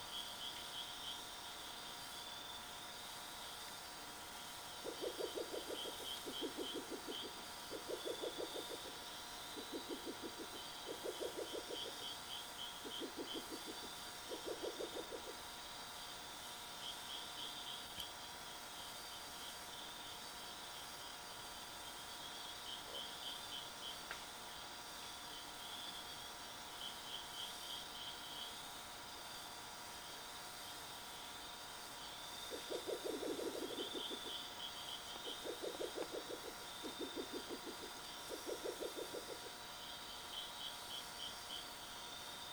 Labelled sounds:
Spectacled Owl (Pulsatrix perspicillata)
- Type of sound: song